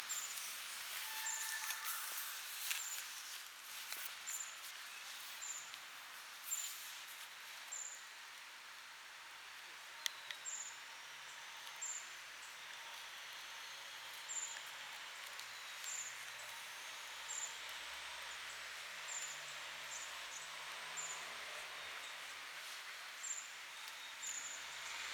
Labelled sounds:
American Bushtit (Psaltriparus minimus)
- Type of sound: call
- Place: San Cristóbal de las Casas, Chiapas, Mexico
- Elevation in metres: 2100
- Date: 2017-10-23 18:40